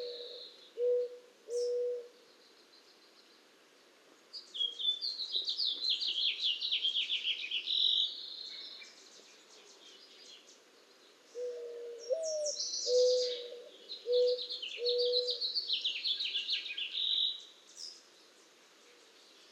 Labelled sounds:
Mourning Dove (Zenaida macroura)
- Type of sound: song